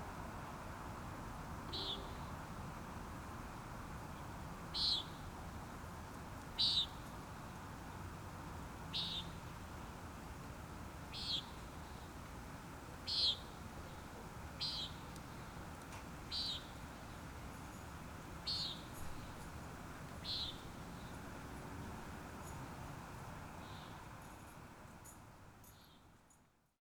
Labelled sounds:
Common Nighthawk (Chordeiles minor)